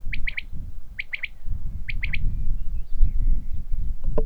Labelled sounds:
Common Quail (Coturnix coturnix)
- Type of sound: song
- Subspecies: conturbans
- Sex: male
- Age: adult
- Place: CAC3, São Bartolomeu de Regatos, Portugal
- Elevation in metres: 260
- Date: 2023-07-21 17:23